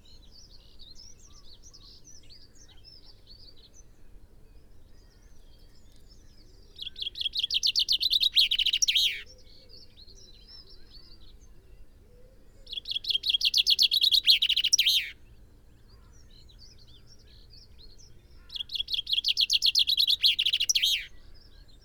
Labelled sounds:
Common Chaffinch (Fringilla coelebs)
- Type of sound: song